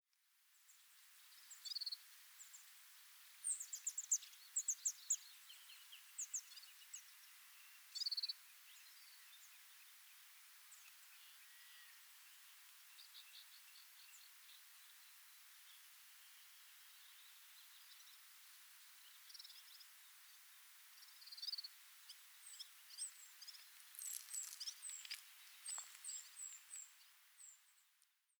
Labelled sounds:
Red-fronted Serin (Serinus pusillus)
- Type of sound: call
- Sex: male
- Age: adult
- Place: Manem, Шугнанский район, Горно-Бадахшанская автономная область, Tajikistan
- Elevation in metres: 2400
- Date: 2022-06-17 09:00